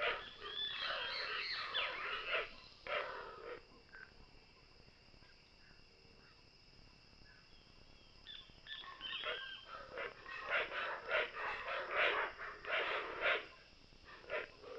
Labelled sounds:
Hoatzin (Opisthocomus hoazin)
- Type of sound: call